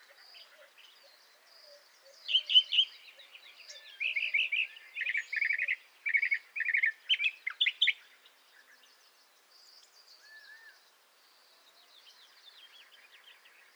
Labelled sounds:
Northern Mockingbird (Mimus polyglottos)
- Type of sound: song